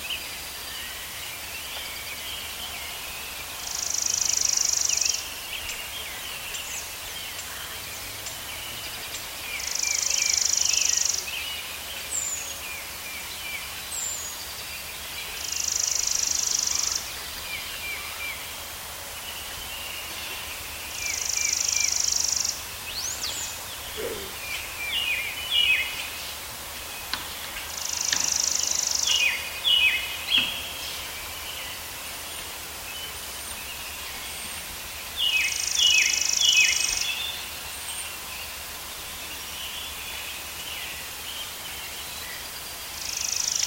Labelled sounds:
Chipping Sparrow (Spizella passerina)